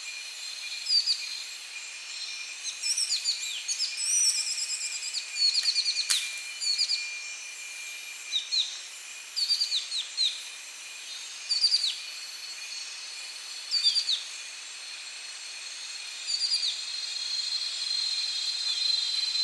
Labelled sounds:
Red-billed Pied Tanager (Lamprospiza melanoleuca)